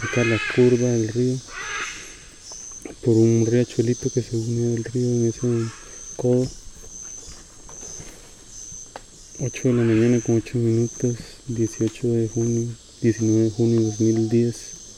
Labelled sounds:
Long-billed Hermit (Phaethornis longirostris)
- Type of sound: song